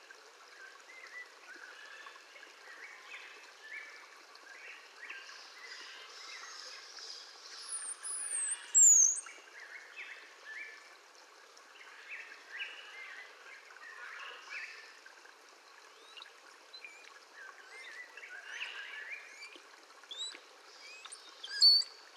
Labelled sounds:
Bronzed Cowbird (Molothrus aeneus)